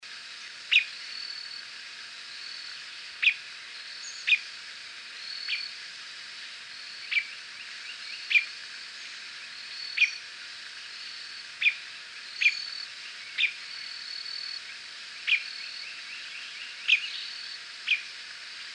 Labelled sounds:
White-shouldered Fire-eye (Pyriglena leucoptera)
- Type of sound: call
- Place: Bopiranga, Itanhaém, São Paulo, Brazil
- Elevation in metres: 10
- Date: 1991-01-19 10:00